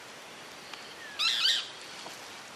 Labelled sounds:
Boat-billed Flycatcher (Megarynchus pitangua)
- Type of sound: call
- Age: adult
- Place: Monte Alegre, Comunidade Tinguizal Kalunga, Goiás, Brazil
- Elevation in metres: 460
- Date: 2023-03-25 17:47
- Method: in the hand